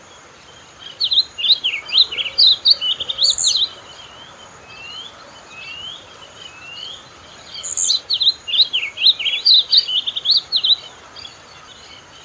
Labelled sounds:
Southern Yellowthroat (Geothlypis velata)
- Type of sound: song
- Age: adult
- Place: Setor Samambaia, mata seca, perto da UFG-Agronomia, Goiânia-Goiás, Brazil
- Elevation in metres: 750
- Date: 2020-02-23 8:42